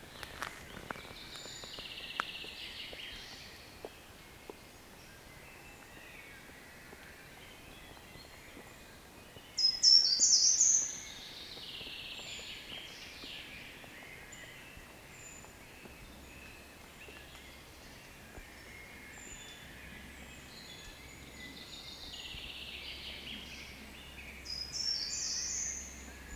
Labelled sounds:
Short-toed Treecreeper (Certhia brachydactyla)
- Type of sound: song